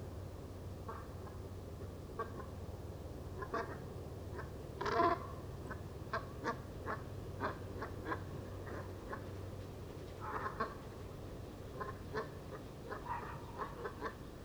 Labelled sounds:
Brant Goose (Branta bernicla)
- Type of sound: flight call, nocturnal flight call
- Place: Arrondissement de Caen (near Feuguerolles-Bully), Calvados, Normandie, France
- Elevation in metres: 60
- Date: 2022-10-10 01:13